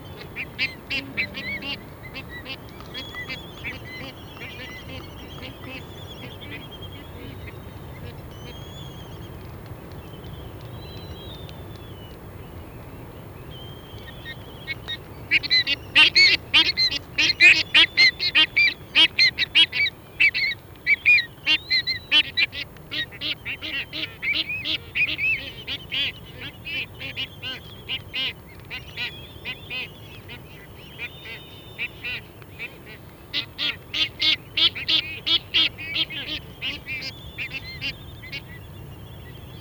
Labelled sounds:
Black-footed Albatross (Phoebastria nigripes)
- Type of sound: call